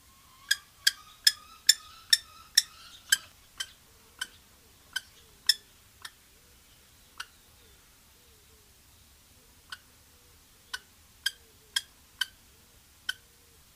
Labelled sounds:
Common Kestrel (Falco tinnunculus)